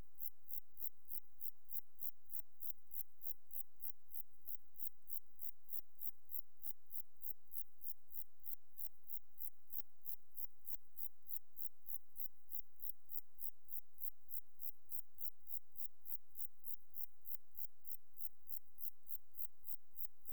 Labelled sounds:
Basque Bush-cricket (Zeuneriana abbreviata)
- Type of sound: calling song